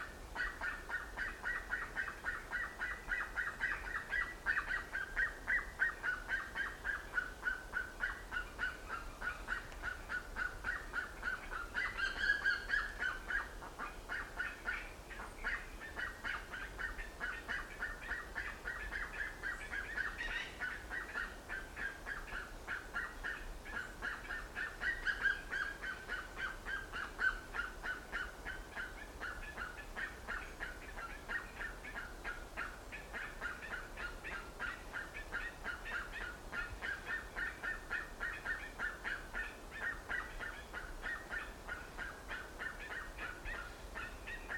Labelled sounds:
Andean Guan (Penelope montagnii)